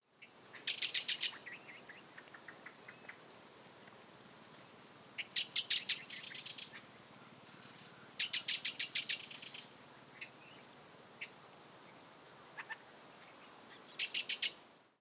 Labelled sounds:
Sardinian Warbler (Curruca melanocephala)
- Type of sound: call
- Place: Yumurtalık Lagünleri Milli Parkı (Halep çamı ormanı), Adana, Turkey
- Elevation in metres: 0
- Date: 2020-12-27 14:50